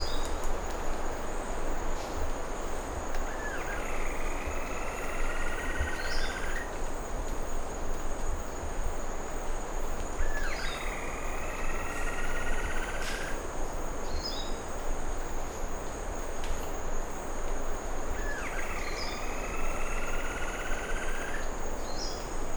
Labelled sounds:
Kofiau Paradise Kingfisher (Tanysiptera ellioti)
- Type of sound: song
- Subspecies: ellioti
- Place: Kofiau, Indonesia
- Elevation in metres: 40
- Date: 2017-03-15